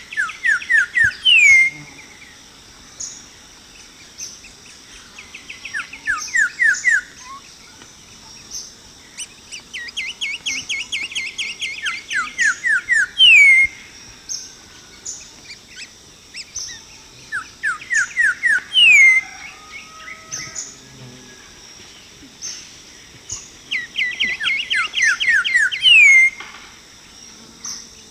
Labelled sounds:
Blue-grey Saltator (Saltator coerulescens)
- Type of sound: song